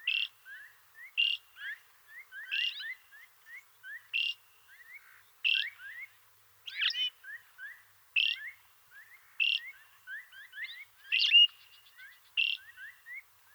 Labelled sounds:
Phainopepla (Phainopepla nitens)